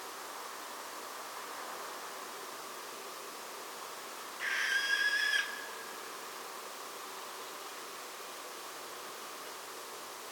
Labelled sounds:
Western Barn Owl (Tyto alba)
- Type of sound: flight call
- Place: Premià de Mar, Spain
- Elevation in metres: 0
- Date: 2022-04-25 02:00